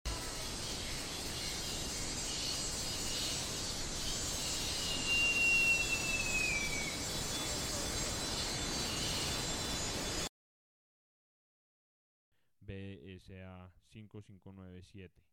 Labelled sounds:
Great Jacamar (Jacamerops aureus)
- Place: PNN Chiribiquete, cunaré- Amú, Colombia
- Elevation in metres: 350
- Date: 2001-01-02